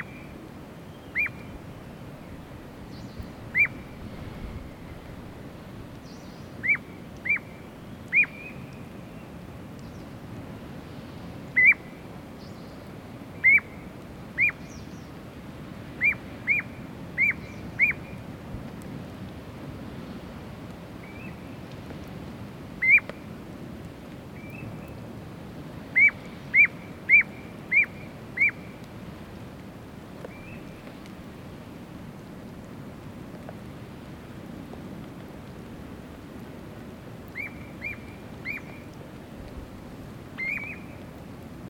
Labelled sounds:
Common Ringed Plover (Charadrius hiaticula)
- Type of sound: alarm call